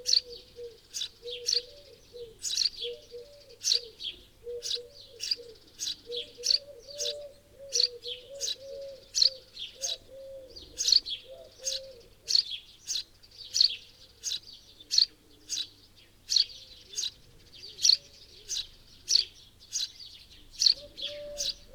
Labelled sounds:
Eurasian Tree Sparrow (Passer montanus)
- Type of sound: call